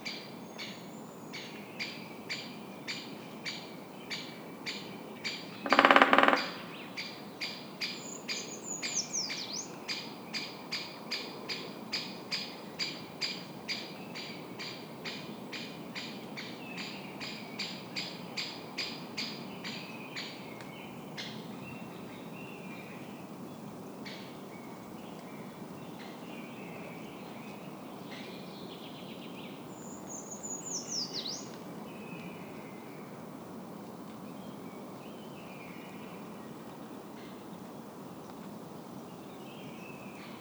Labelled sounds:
Great Spotted Woodpecker (Dendrocopos major)